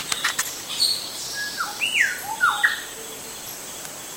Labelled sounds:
Black-bellied Wren (Pheugopedius fasciatoventris)
- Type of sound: song
- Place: Betulia, Santander, Colombia
- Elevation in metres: 180
- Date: 2016-02-26 09:30
- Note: Heard on forest edge in lowland evergreen forest, probably from the forest floor. Recording distance was 10 meters